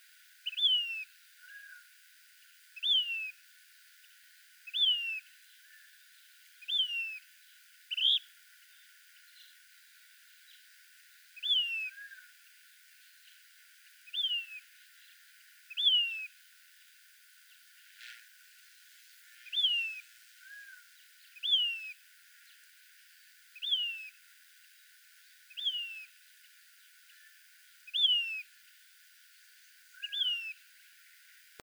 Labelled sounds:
Say's Phoebe (Sayornis saya)
- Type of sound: song